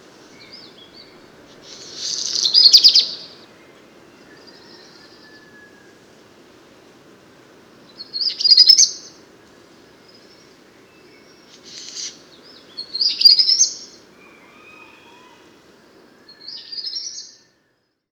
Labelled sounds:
Black Redstart (Phoenicurus ochruros)
- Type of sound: song